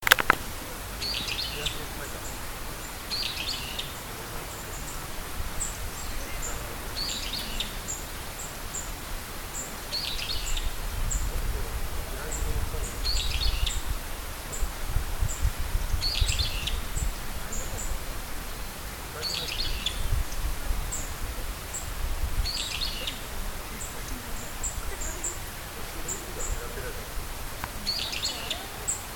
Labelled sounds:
Brown-eared Bulbul (Hypsipetes amaurotis)
- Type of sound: call, song
- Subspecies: amaurotis
- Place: Karuizawa forest, Nagano Prefecture, Japan
- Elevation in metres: 950
- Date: 2013-06-02 15:30